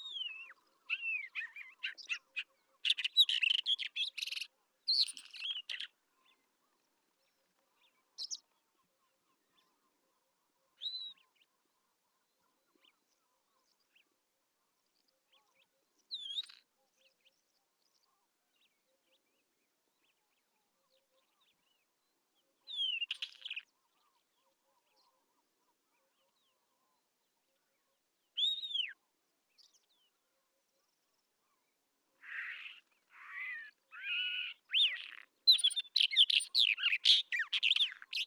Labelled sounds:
Isabelline Wheatear (Oenanthe isabellina)
- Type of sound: song